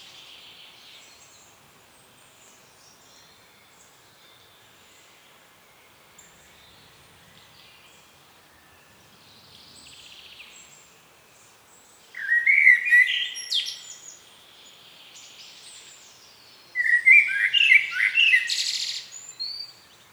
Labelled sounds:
Common Blackbird (Turdus merula)
- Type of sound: song